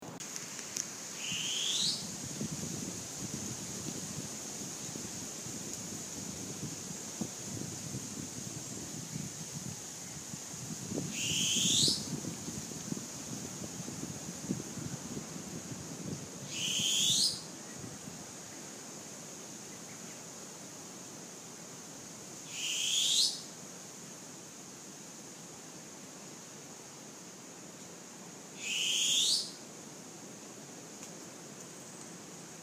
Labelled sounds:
Pacific Long-tailed Cuckoo (Urodynamis taitensis)
- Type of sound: call
- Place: Olosega, Olosega, Manu'a, United States
- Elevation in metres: 150
- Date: 2016-01-01 09:00
- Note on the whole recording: Same bird as XC314720. Typical call repeated. Possibly in response to another bird that I heard call from a little way off just before this recording was taken. Bird was about 30-40' away up in the canopy which at this location was about 20-25'